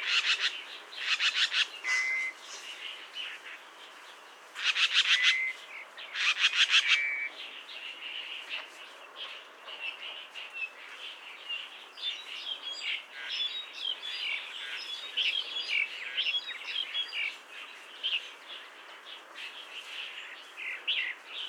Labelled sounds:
Red-billed Blue Magpie (Urocissa erythroryncha)
- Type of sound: song